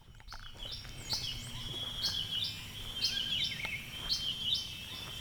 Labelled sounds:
Rose-breasted Chat (Granatellus pelzelni)
- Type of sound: call
- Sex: male
- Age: adult
- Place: Cidelândia, Reserva da Suzano, Maranhão: BR, Brazil
- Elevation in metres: 320
- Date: 2022-12-03 9:59
- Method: in the hand